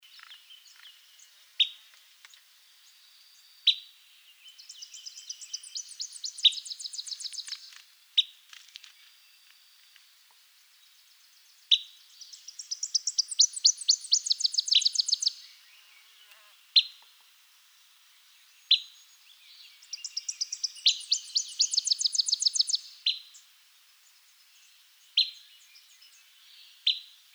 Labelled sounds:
Alder Flycatcher (Empidonax alnorum)
- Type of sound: call
- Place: Luyben Mainline Access Road, Liard Highway, British Columbia, Canada
- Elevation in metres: 500
- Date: 2014-06-16 05:49
- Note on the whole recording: Individual No 2 recorded on this road (call)